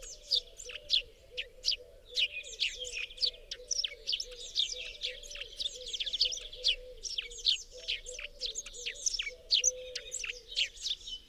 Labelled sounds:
Eurasian Blue Tit (Cyanistes caeruleus)
- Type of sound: song